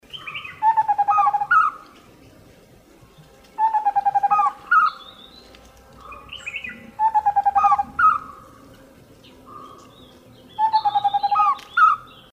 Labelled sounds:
Indian Scimitar Babbler (Pomatorhinus horsfieldii)
- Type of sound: call
- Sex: female, male
- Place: Mudumalai, Nilgiri, Tamil Nadu, India
- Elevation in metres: 950
- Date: 2012-03-24 10:00
- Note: After playing first recorded clip both male and female approach the microphone. first call of is of male and abrupt and short note which at the end of the note was of a female. During breeding season this type of call often heard